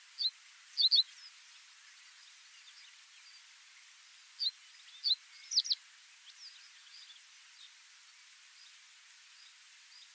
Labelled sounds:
Common Reed Bunting (Emberiza schoeniclus)
- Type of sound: song
- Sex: male
- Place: Auvers, Manche, Normandie, France
- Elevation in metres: 0
- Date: 2019-06-11 15:00